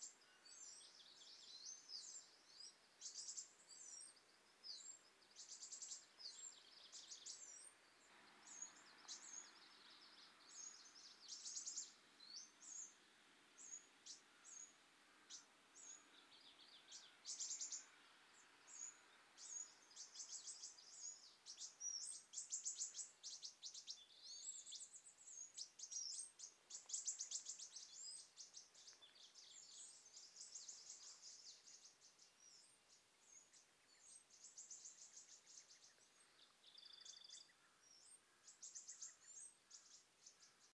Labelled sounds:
Mrs. Gould's Sunbird (Aethopyga gouldiae)
- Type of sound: song